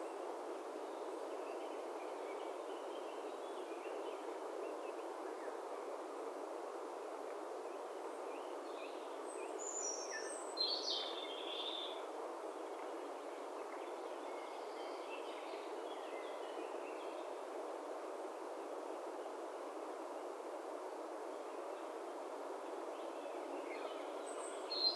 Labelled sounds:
European Robin (Erithacus rubecula)
- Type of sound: song